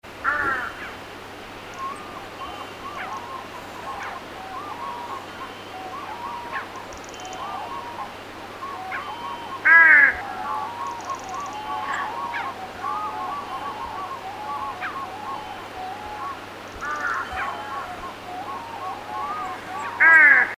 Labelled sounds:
Large-billed Crow (Corvus macrorhynchos)
- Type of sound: call
- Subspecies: tibetosinensis
- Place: Phobjika Valley, Wangdu Phodrang, Bhutan
- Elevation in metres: 2900
- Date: 2012-11-09 16:30